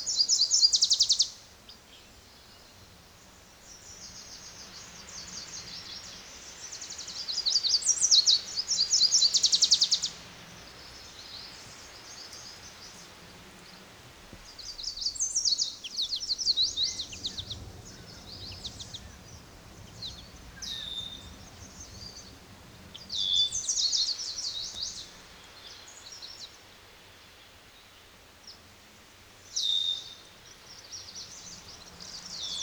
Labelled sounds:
American Yellow Warbler (Setophaga aestiva)